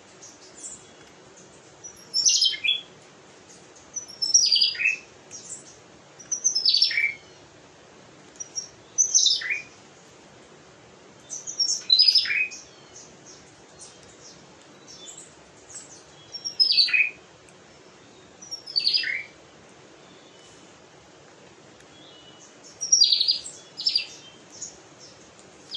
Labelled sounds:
Bay Wren (Cantorchilus nigricapillus)
- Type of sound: song
- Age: adult
- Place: El Descanso, km55, Valle de Anchicaya, Colombia
- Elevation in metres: 1300
- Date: 2021-03-05 09:00